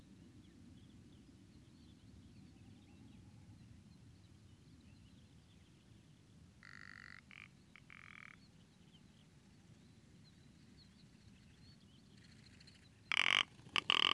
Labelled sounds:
Rock Ptarmigan (Lagopus muta)
- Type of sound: song
- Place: Arrondissement de Grenoble (near Gresse-en-Vercors), Isere, Auvergne-Rhône-Alpes, France
- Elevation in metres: 2200
- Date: 2023-05-16 05:30